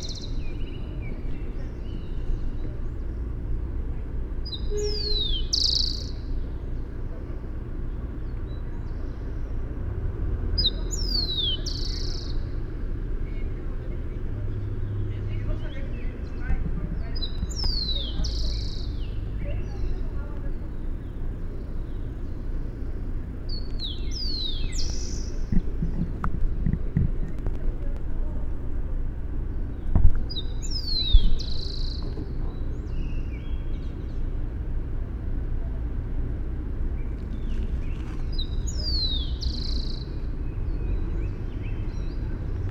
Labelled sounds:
Rufous-collared Sparrow (Zonotrichia capensis)
- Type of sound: song